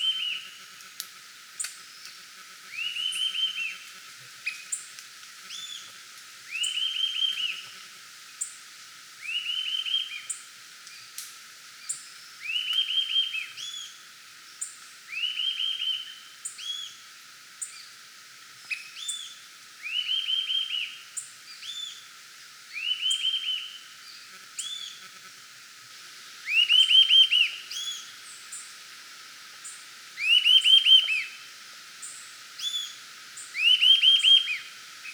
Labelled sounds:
Sibilant Sirystes (Sirystes sibilator)
- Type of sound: song